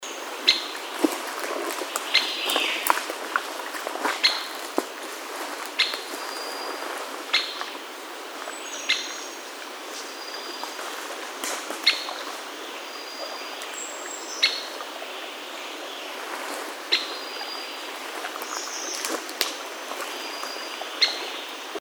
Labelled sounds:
White-backed Woodpecker (Dendrocopos leucotos)
- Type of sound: song
- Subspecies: insularis
- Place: Blue Gate Trail, nr Renai Township, Nantou County, Taiwan
- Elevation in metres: 2200
- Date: 2014-05-07 12:45
- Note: [this bird was seen by people I was with, but not by myself]